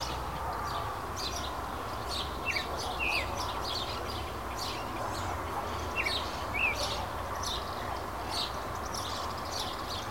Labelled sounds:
Creamy-bellied Thrush (Turdus amaurochalinus)
- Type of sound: song
- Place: Arroyo Leyes, La Capital, Santa Fe, Argentina
- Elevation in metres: 20
- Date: 2020-10-23 18:30
- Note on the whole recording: Urbanized landscape